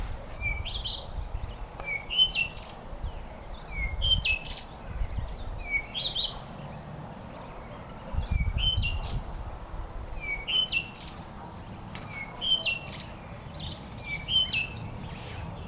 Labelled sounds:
Cape Robin-Chat (Cossypha caffra)
- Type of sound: call
- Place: Fleurdal, Bloemfontein, Free State, South Africa
- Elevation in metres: 1400
- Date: 2018-06-10 08:00